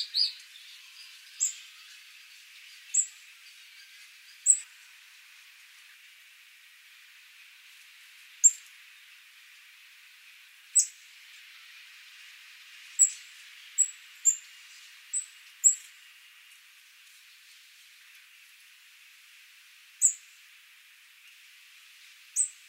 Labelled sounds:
Great Tit (Parus major)
- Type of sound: call